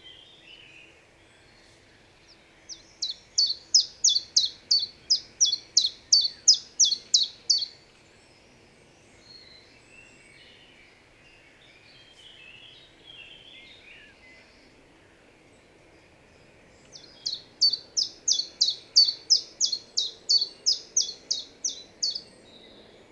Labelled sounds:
Common Chiffchaff (Phylloscopus collybita)